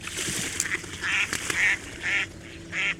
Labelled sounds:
Mallard (Anas platyrhynchos)
- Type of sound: flight call
- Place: Hermeray, Yvelines, Île-de-France, France
- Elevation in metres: 160
- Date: 2020-02-21 09:30